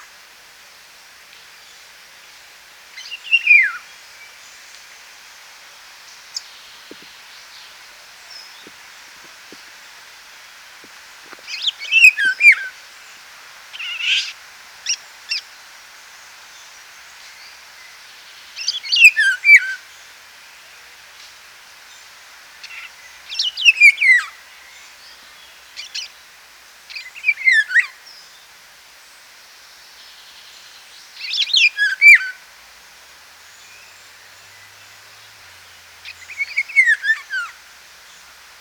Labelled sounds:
Eurasian Golden Oriole (Oriolus oriolus)